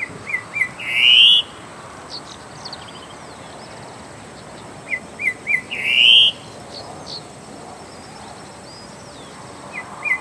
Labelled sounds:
Blue-grey Saltator (Saltator coerulescens)
- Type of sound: song